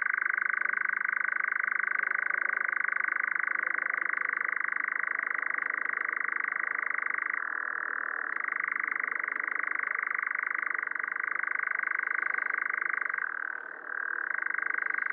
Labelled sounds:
European Nightjar (Caprimulgus europaeus)
- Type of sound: song